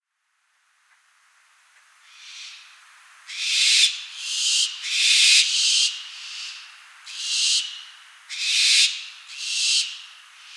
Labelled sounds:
American Barn Owl (Tyto furcata)
- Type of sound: call
- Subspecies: pratincola
- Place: Dungeness Recreation Area, Clallam County, Washington, United States
- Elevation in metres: 40
- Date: 2015-08-18 23:35
- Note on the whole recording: A pair of unseen birds, possibly fledgelings begging